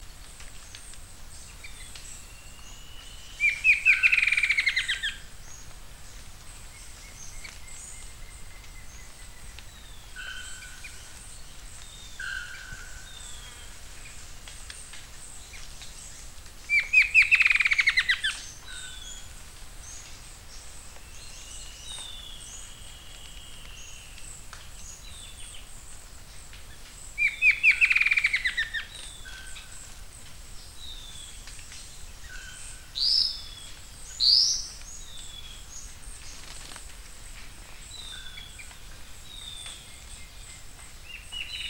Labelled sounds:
Rufous-margined Antwren (Herpsilochmus rufimarginatus)
- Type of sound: song
- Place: Ubatuba - Folha Seca road, Sao Paulo, Brazil
- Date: 2004-07-23 08:45
- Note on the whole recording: ID certainty 100%. (Archiv. tape 323 side A track 15 seq. A)